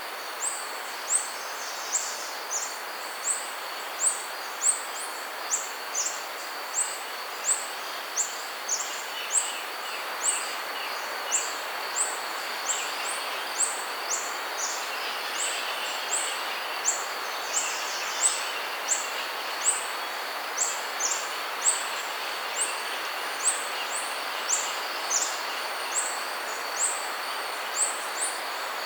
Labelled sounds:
White-throated Daggerbill (Schistes albogularis)
- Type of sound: song
- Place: Alto Bonito, Cañón del río Barbas, Vereda Cruces, Filandia, Quindío, Colombia
- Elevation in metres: 1850
- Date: 2008-01-15 07:40
- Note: ID accurancy: 50%. Habitat: Subcanopy of low montane humid forest. Code: OHM021A_2139 Schistes geoffroyi. Equipment: Marantz PMD 222 with Sennheiser ME 66, TDK 60 SA-II